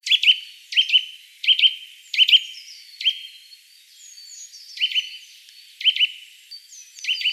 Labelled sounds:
Eurasian Nuthatch (Sitta europaea)
- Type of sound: call
- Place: Corcelles-Cormondrèche, Boudry, Canton of Neuchâtel, Switzerland
- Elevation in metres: 700
- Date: 2014-03-09 11:30